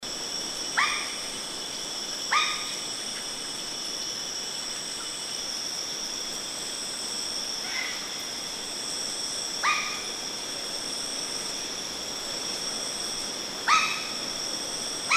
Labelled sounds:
Grey Crow (Corvus tristis)
- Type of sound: call, flight call
- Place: Keki Lodge area, Madang Province, Papua New Guinea
- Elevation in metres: 850
- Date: 2015-08-01 17:11
- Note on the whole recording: This species is very common in this area, much more so than most parts of NG